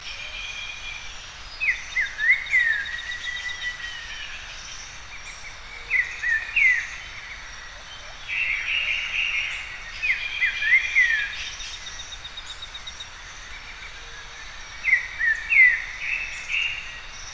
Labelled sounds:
Black-throated Grosbeak (Saltator fuliginosus)
- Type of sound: song
- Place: Boa Nova humid area, Bahia, Brazil
- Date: 2004-02-06 06:00
- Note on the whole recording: ID certainty 90%. (Archiv. tape 308 side B track 20 seq. A)